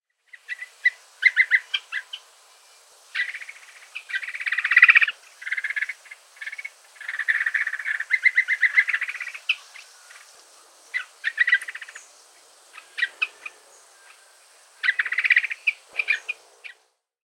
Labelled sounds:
Yellow-vented Bulbul (Pycnonotus goiavier)
- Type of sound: call
- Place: Miri, Bahagian Miri, Sarawak, Malaysia
- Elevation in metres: 20
- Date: 2015-07-18 16:00